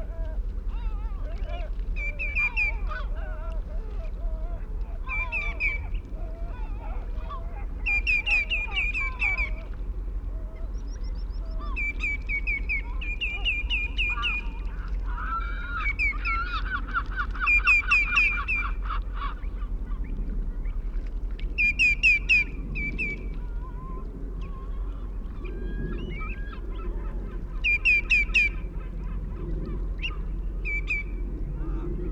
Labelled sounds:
Common Greenshank (Tringa nebularia)
- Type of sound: call